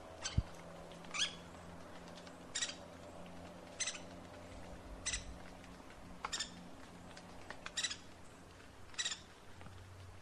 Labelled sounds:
Crimson-mantled Woodpecker (Colaptes rivolii)